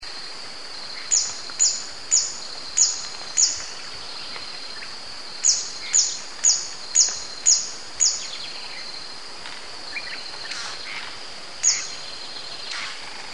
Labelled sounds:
White-bellied Hummingbird (Elliotomyia chionogaster)
- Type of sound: Call
- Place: Parapetiguasu, Serrania Imboche, Santa Cruz, Bolivia
- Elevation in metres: 1000
- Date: 2004-11-04 7:47